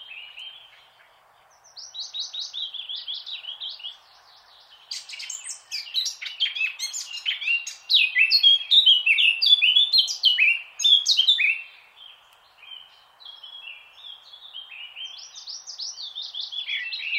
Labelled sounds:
Eurasian Blackcap (Sylvia atricapilla)
- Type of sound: song